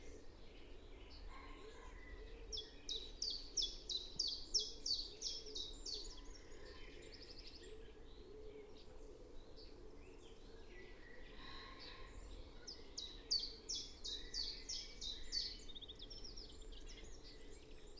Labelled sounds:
Common Chiffchaff (Phylloscopus collybita)
- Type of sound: drumming
- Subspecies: collybita
- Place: Ryedale District, (near West Lutton), North Yorkshire, England, United Kingdom
- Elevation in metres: 100
- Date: 2019-04-13 06:36